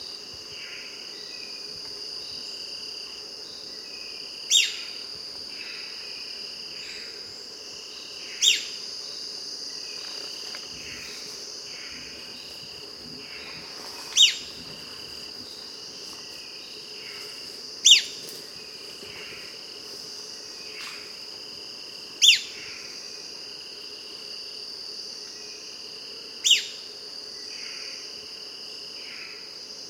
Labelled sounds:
Yellow-throated Spadebill (Platyrinchus flavigularis)
- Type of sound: call
- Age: adult
- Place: Plataforma, San Martin, Peru
- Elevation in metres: 1600
- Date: 2022-11-10 10:00